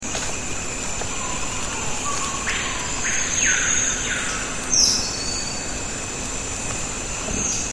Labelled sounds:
Green-and-rufous Kingfisher (Chloroceryle inda)
- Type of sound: ? call
- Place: Paragominas, PA, Brazil, Bacia
- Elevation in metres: 245
- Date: 2010-10-30 07:50